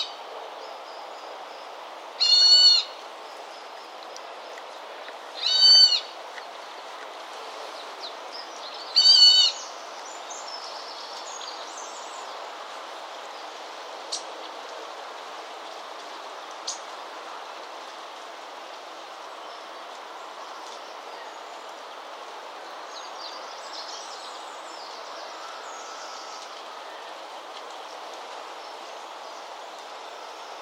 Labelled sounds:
Water Rail (Rallus aquaticus)
- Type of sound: call